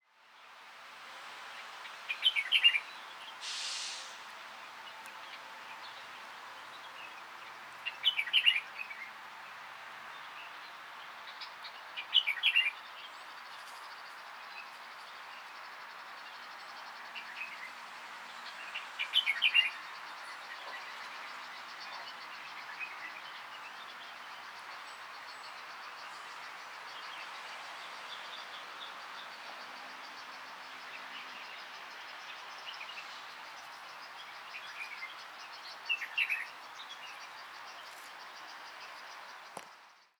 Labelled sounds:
White-eared Bulbul (Pycnonotus leucotis)
- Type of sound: song
- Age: adult
- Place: Yas Park 2 (near Abu Dhabi), Abu Dhabi, United Arab Emirates
- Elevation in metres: 0
- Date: 2024-02-21 17:30